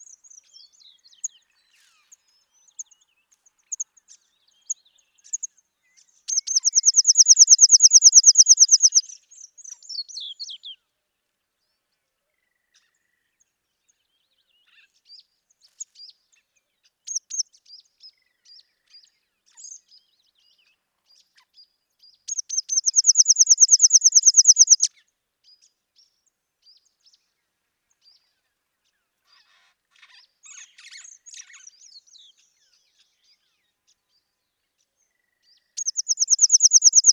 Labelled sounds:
Mouse-colored Penduline Tit (Anthoscopus musculus)
- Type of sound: song